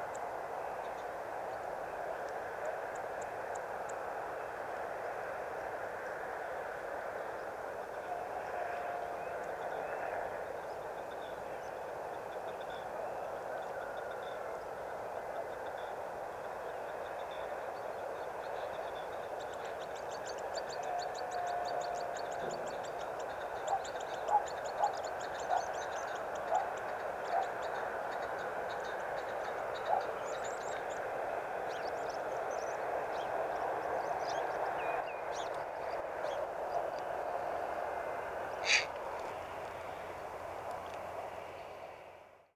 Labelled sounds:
Zitting Cisticola (Cisticola juncidis)
- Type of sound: call